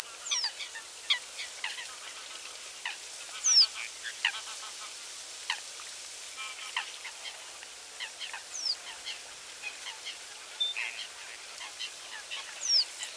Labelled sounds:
Common Reed Bunting (Emberiza schoeniclus)
- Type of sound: call
- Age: adult
- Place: Hesse (near Echzell), Darmstadt, Hessen, Germany
- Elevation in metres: 120
- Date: 2021-03-24 11:45